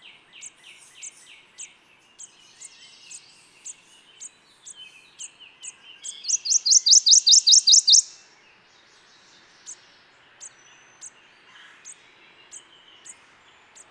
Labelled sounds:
Prothonotary Warbler (Protonotaria citrea)